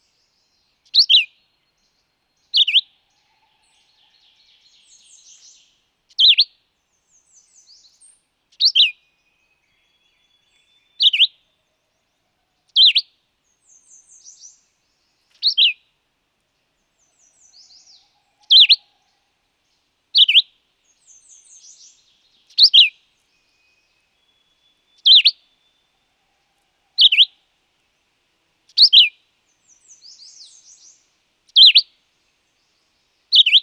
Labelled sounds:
Philadelphia Vireo (Vireo philadelphicus)
- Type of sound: song